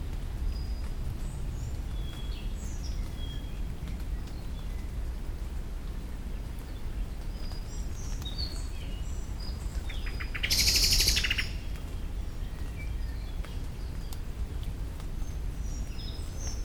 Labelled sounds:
Collared Flycatcher (Ficedula albicollis)
- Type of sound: song